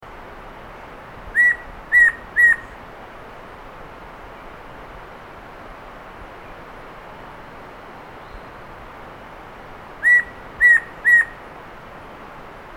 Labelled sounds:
Red-and-white Antpitta (Grallaria erythroleuca)
- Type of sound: song
- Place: Wayqecha Research Station, Manu Road, Peru
- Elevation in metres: 2900
- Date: 2014-11-22 08:30